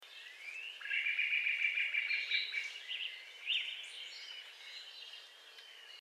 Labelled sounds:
White-throated Thrush (Turdus assimilis)
- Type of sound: call
- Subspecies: lygrus
- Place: Reserva Ecológica Sierra de San Juan--La Noria, Nayarit, Mexico
- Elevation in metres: 1300
- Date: 2019-04-26 06:50
- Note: sharp call series; not seen; extracted from another recording